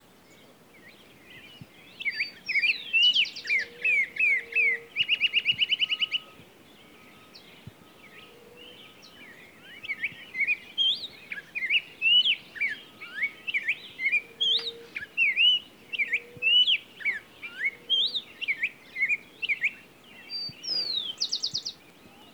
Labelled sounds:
Black-backed Grosbeak (Pheucticus aureoventris)
- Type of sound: song
- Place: Cañón del Mantaro, Huancavelica, Peru
- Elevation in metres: 1700
- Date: 2022-01-29 06:00